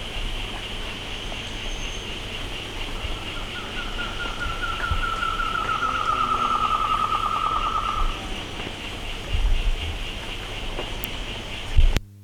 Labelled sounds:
White-tailed Trogon (Trogon chionurus)
- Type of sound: song